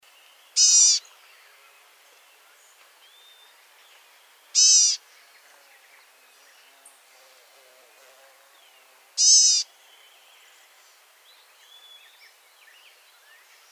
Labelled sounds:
White-browed Gnatcatcher (Polioptila bilineata)
- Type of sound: call
- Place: Quebrada Frejolillo, Lambayeque, Peru
- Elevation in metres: 600
- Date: 2010-01-10 08:40